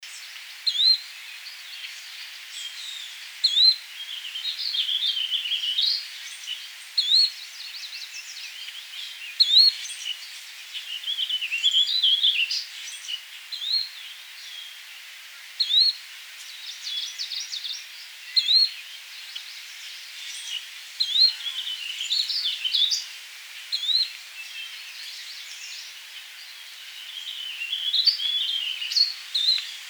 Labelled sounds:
Yellow-bellied Flycatcher (Empidonax flaviventris)
- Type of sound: call
- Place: Montrose Point Bird Sanctuary, Chicago, Cook County, Illinois, United States
- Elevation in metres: 180
- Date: 2016-05-28 07:55